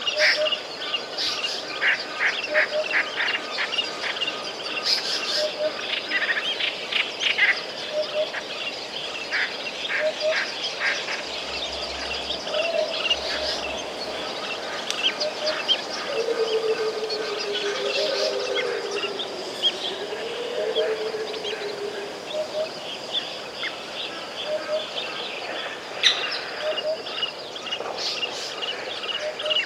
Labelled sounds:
African Skimmer (Rynchops flavirostris)
- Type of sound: call